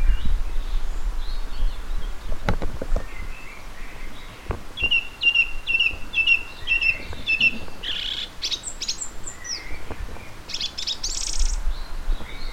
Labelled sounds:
Song Thrush (Turdus philomelos)
- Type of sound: song